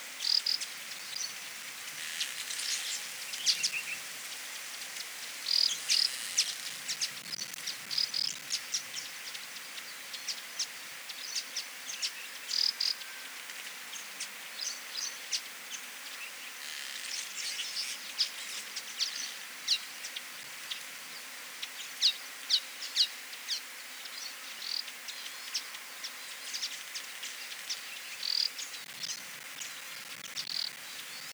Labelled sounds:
Rüppell's Weaver (Ploceus galbula)